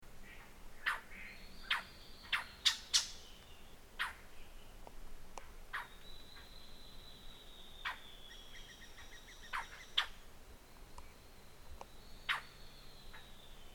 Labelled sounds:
Black-bellied Gnateater (Conopophaga melanogaster)
- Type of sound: call, song
- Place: Parauapebas, State of Pará- Serra do Carajás-Serra Norte, Brazil
- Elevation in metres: 360
- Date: 2019-04-22 07:30